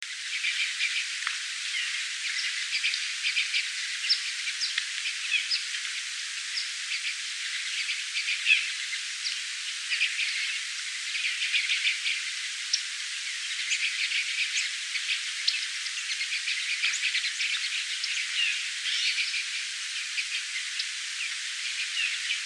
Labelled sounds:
Western Bluebird (Sialia mexicana)
- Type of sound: call
- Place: William Finley NWR, Intertie Loop, Benton County, Oregon, United States
- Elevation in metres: 110
- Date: 2018-12-30 11:33
- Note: Large feeding flock. Recording amplified. High pass filter